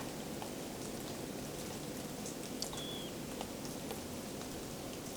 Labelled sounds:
Dunlin (Calidris alpina)
- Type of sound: flight call
- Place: Moeskroen, Henegouwen, Waals Gewest, Belgium
- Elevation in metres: 30
- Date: 2020-04-05 01:04